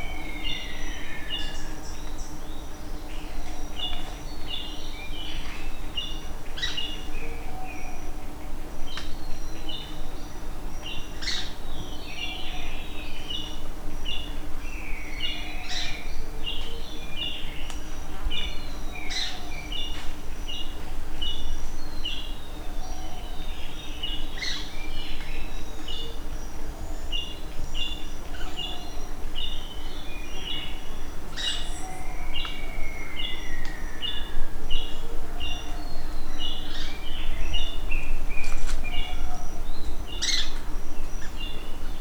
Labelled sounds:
Stub-tailed Spadebill (Platyrinchus cancrominus)
- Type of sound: call